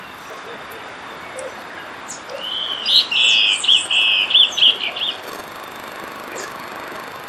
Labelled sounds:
Yellow-bellied Elaenia (Elaenia flavogaster)
- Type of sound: song
- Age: adult
- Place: Setor Samambaia, mata seca, perto da UFG-Agronomia, Goiânia-Goiás, Brazil
- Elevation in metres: 750
- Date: 2020-09-26 6:53